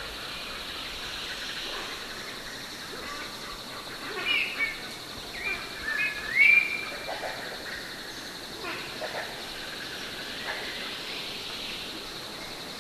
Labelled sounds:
Tanzanian Illadopsis (Illadopsis distans)